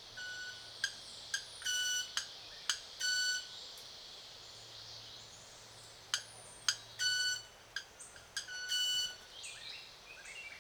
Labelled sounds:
Club-winged Manakin (Machaeropterus deliciosus)
- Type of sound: song